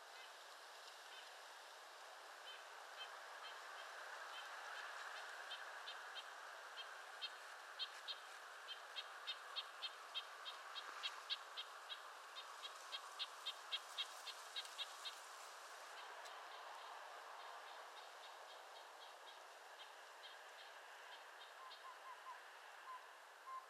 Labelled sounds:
Mountain Pygmy Owl (Glaucidium gnoma)
- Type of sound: call